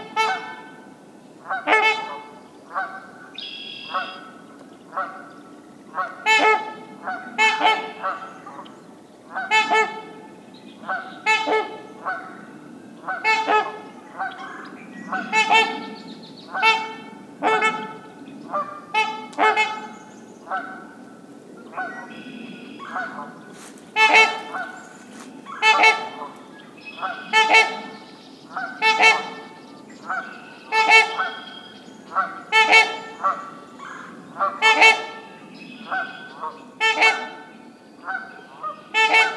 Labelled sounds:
Trumpeter Swan (Cygnus buccinator)
- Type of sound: call